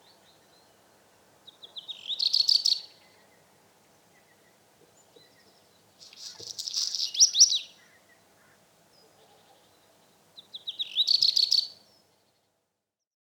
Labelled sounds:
Black Redstart (Phoenicurus ochruros)
- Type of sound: song